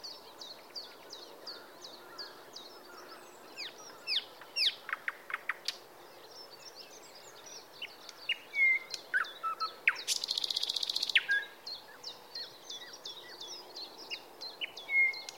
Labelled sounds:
Thrush Nightingale (Luscinia luscinia)
- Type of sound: song